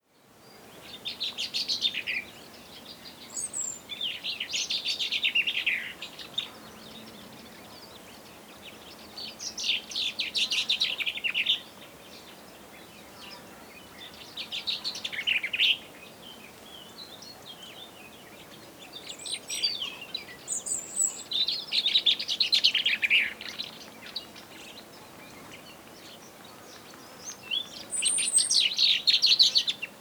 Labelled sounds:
Common Chaffinch (Fringilla coelebs)
- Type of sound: song, plastic song
- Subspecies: spodiogenys
- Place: Tinja, Gouvernorat de Bizerte, Tunisia
- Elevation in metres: 50
- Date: 2016-02-03 12:10